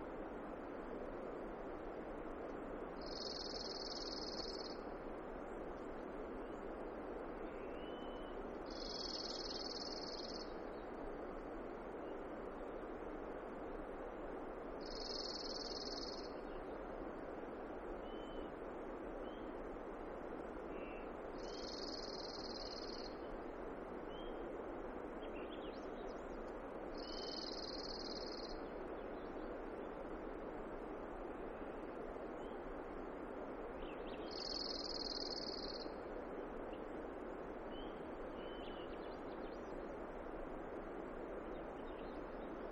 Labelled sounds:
Orange-crowned Warbler (Leiothlypis celata)
- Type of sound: song